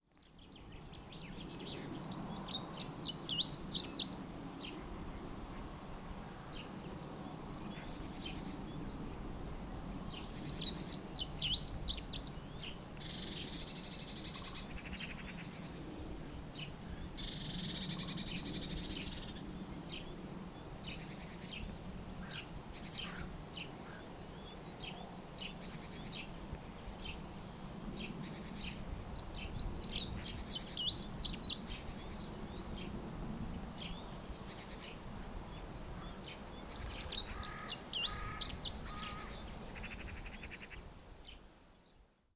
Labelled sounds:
Dunnock (Prunella modularis)
- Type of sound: song
- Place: Baden-Württemberg (near Eberdingen), Stuttgart, Baden-Württemberg, Germany
- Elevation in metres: 380
- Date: 2017-02-26 09:25
- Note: Field hedge